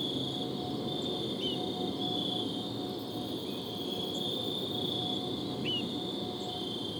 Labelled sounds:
Rose-breasted Grosbeak (Pheucticus ludovicianus)
- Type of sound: nocturnal flight call
- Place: Elkins Park, PA, United States
- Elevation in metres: 60
- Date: 2023-09-26 22:54